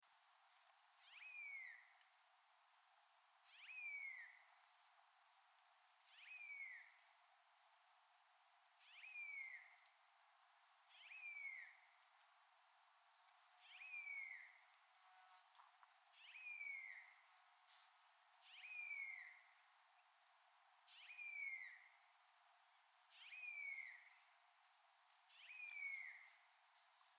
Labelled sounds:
Chestnut-sided Shrike-Vireo (Vireolanius melitophrys)
- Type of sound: song
- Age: adult
- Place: Cañada de León, Santa Catarina Ixtepeji, Oaxaca, Mexico
- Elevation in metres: 2900
- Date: 2021-12-20 12:00